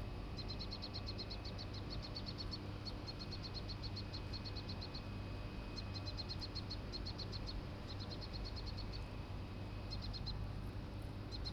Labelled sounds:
Ashy Prinia (Prinia socialis)